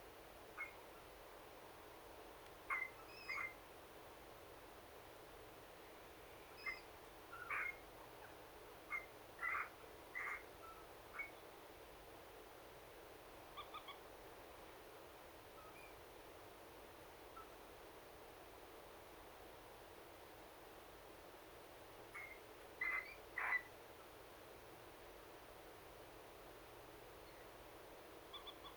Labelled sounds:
Little Owl (Athene noctua)
- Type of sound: song
- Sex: female, male
- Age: adult
- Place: Merselo, Venray, Limburg, Netherlands
- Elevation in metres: 30
- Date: 2020-03-16 02:30